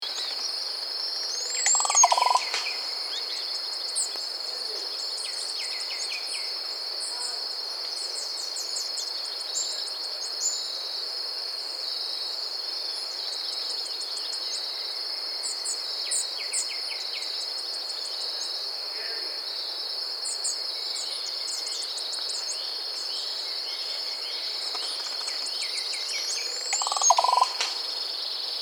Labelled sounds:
Green Oropendola (Psarocolius viridis)
- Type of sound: song
- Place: Paraitepui, Bolivar, Venezuela
- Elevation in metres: 1300
- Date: 2008-07-01 06:40